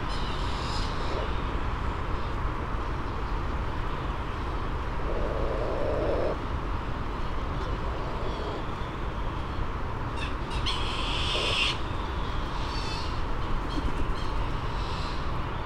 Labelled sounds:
Bonin Petrel (Pterodroma hypoleuca)